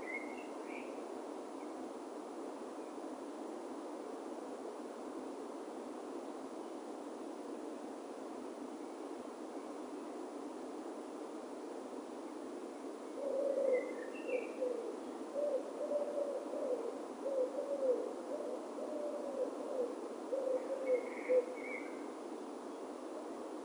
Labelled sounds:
Common Wood Pigeon (Columba palumbus)
- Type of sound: song